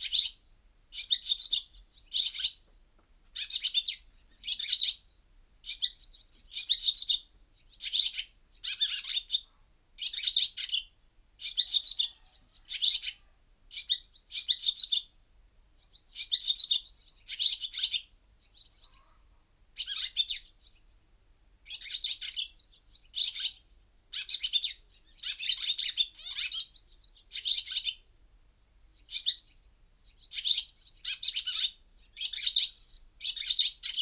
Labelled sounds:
Barn Swallow (Hirundo rustica)
- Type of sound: song